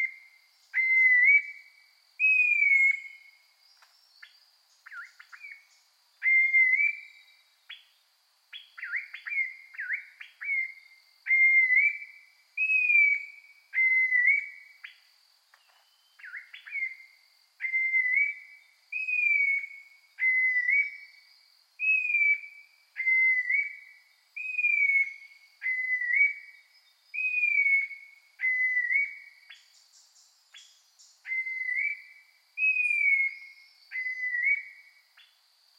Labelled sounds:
Falcated Wren-Babbler (Ptilocichla falcata)
- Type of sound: song